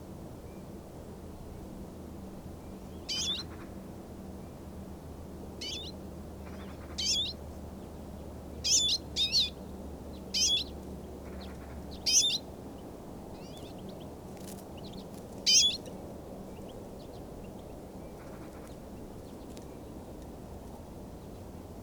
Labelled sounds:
Common Redpoll (Acanthis flammea)
- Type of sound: call